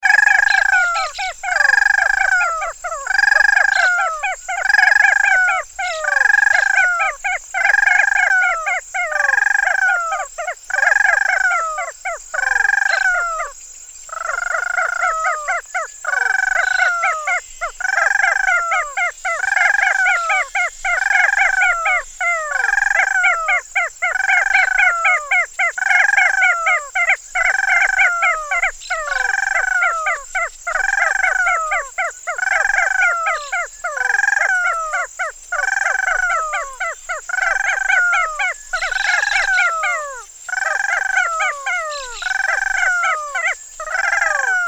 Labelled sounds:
Ash-throated Crake (Mustelirallus albicollis)
- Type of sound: song
- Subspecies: albicollis
- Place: Porto Velho, Rondônia, Brazil
- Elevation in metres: 120
- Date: 2015-11-02 09:00
- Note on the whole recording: What seems to be a little duet performed